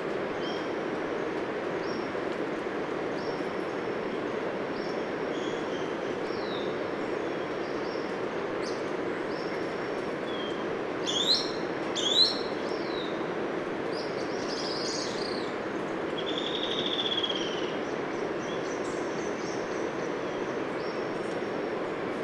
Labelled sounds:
Zimmer's Flatbill (Tolmomyias assimilis)
- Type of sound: song?